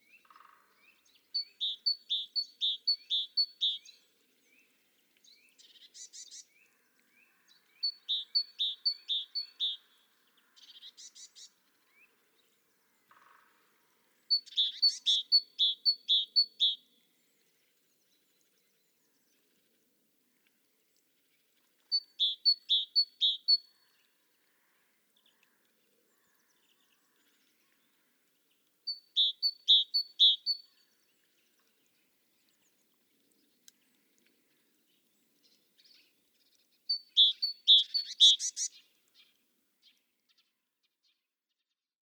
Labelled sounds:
Great Tit (Parus major)
- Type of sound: song